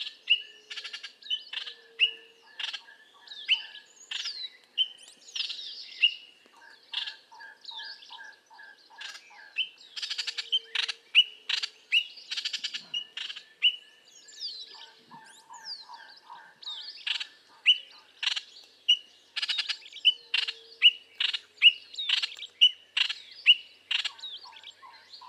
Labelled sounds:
Streak-backed Oriole (Icterus pustulatus)
- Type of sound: dawn song